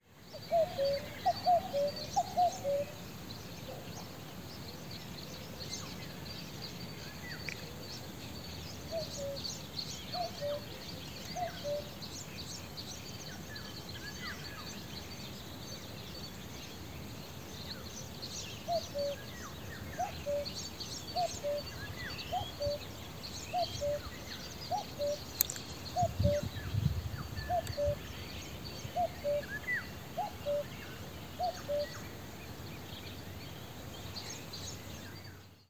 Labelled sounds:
Common Cuckoo (Cuculus canorus)
- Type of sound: song
- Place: Cuenca Alta del Manzanares (near Soto del Real), Madrid, Comunidad de Madrid, Spain
- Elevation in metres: 900
- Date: 2020-05-18 9:31